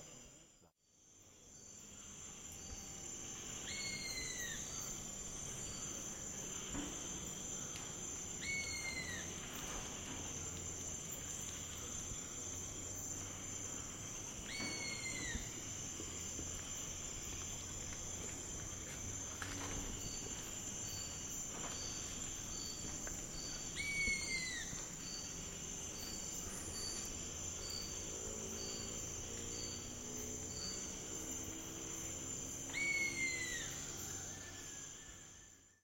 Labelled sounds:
Black-and-yellow Broadbill (Eurylaimus ochromalus)